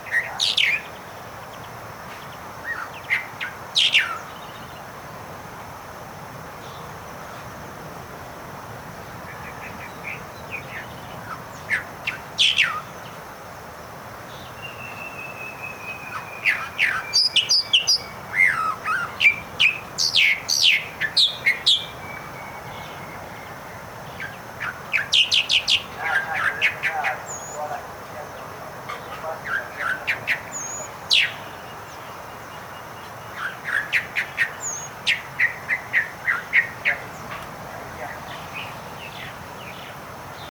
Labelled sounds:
Long-tailed Mockingbird (Mimus longicaudatus)
- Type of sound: song